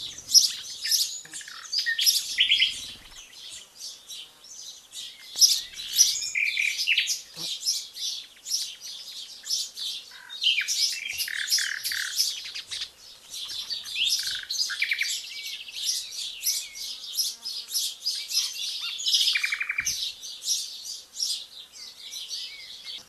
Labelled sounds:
House Sparrow (Passer domesticus)